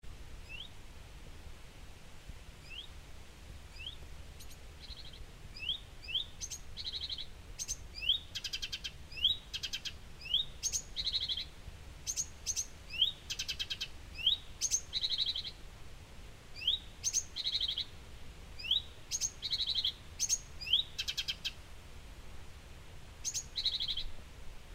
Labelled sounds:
Blyth's Reed Warbler (Acrocephalus dumetorum)
- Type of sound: song
- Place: Minsk, Minski rajon, Minskaja voblasć, Belarus
- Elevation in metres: 200
- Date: 2020-06-03 02:00